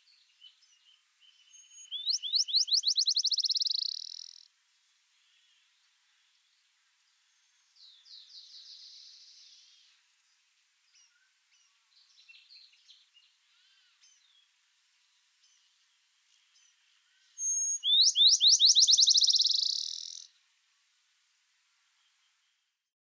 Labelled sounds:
Black-chinned Sparrow (Spizella atrogularis)
- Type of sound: song